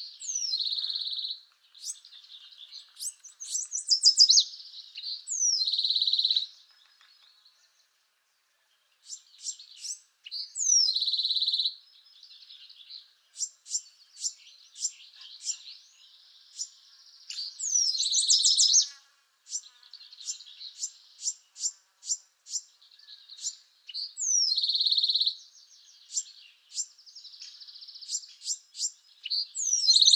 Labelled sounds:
Bewick's Wren (Thryomanes bewickii)